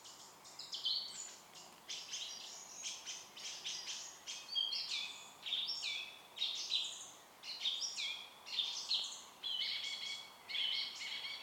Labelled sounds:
Song Thrush (Turdus philomelos)
- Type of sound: song